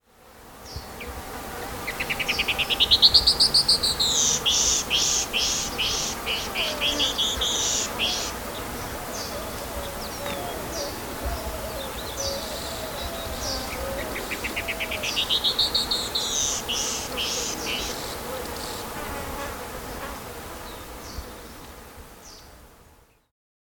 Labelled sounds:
Canyon Wren (Catherpes mexicanus)
- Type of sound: song
- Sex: female
- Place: Montosa Canyon, Santa Rita Mtns, Santa Cruz County, Arizona, United States
- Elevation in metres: 1300
- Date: 2012-07-23 10:00